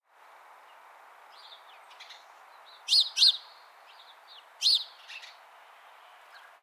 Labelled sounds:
House Sparrow (Passer domesticus)
- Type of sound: call
- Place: Ecublens, Ouest Lausannois District, Vaud, Switzerland
- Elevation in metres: 400
- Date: 2021-12-25 10:00